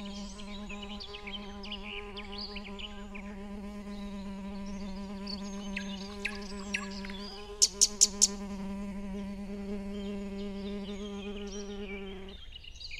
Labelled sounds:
Thrush Nightingale (Luscinia luscinia)
- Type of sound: song